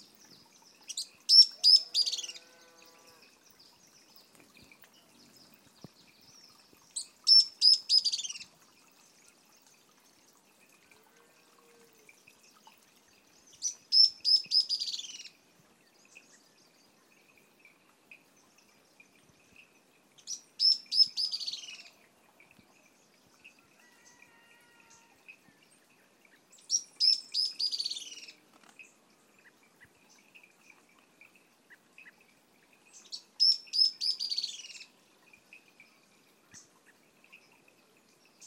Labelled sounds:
Line-cheeked Spinetail (Cranioleuca antisiensis)
- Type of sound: song